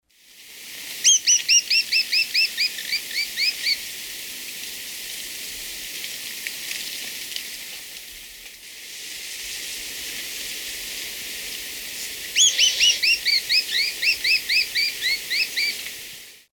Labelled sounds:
Black-crested Tit-Tyrant (Anairetes nigrocristatus)
- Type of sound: call
- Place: Loja: Bosque de Hanne, 2 km WSW Utuana, Ecuador
- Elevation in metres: 2500